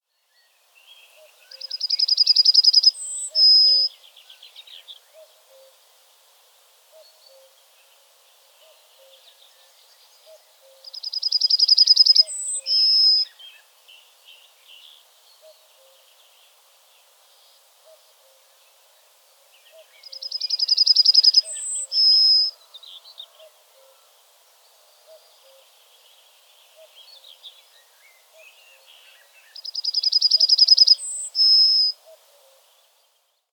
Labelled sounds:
Yellowhammer (Emberiza citrinella)
- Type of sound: song
- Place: Gaushorner Moor, Dithmarschen, Schleswig-Holstein, Germany
- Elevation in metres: 5
- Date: 2011-05-10